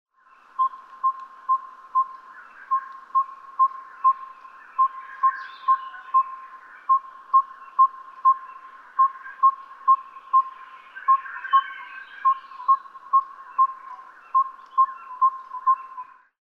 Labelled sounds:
Yellow-rumped Tinkerbird (Pogoniulus bilineatus)
- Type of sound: song
- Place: Escarpment road, Northern Province, Zambia
- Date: 2016-09-15 07:00